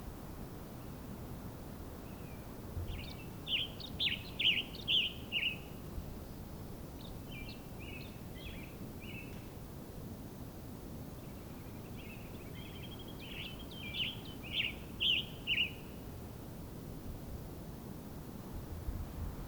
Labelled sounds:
Western Tanager (Piranga ludoviciana)
- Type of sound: song
- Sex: male
- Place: Bowman Lake GNP, Flathead County, Montana, United States
- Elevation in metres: 1200
- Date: 2016-06-16 19:48